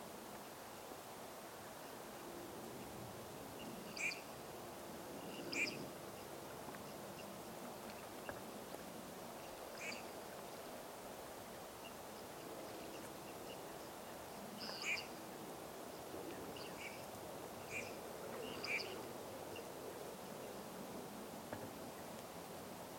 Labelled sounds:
Red-crested Pochard (Netta rufina)
- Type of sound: call
- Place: Bentveld, Zandvoort, Noord-Holland, Netherlands
- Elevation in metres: 10
- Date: 2015-02-04 11:00
- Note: Courtship call